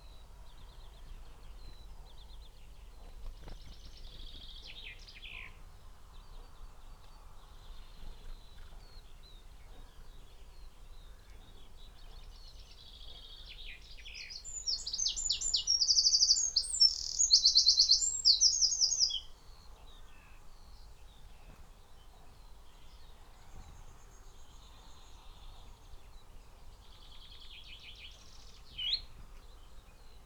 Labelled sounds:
Willow Warbler (Phylloscopus trochilus)